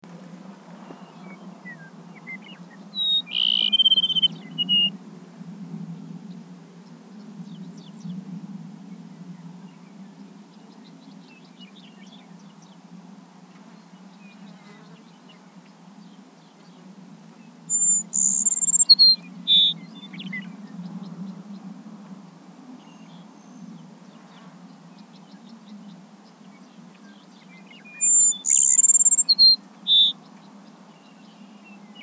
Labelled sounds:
Cassin's Sparrow (Peucaea cassinii)
- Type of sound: song
- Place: Co Rd 18, Las Animas, Bent County, Colorado, United States
- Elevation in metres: 1200
- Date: 2017-06-03 16:54
- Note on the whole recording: Individual #2; most songs given while perched on a fence post, with a few given in flight between fence posts